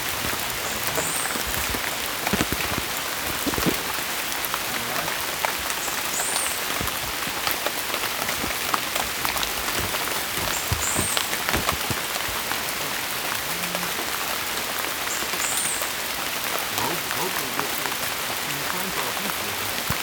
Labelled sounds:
Black-and-gold Tanager (Bangsia melanochlamys)
- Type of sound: song
- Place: PNN Tatamá - Cerro Montezuma, Colombia
- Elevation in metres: 1600
- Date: 2016-10-17 12:50
- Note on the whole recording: Rain, rain, rain